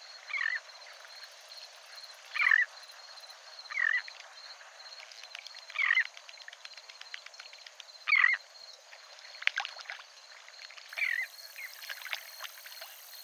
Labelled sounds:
Royal Tern (Thalasseus maximus)
- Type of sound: flight call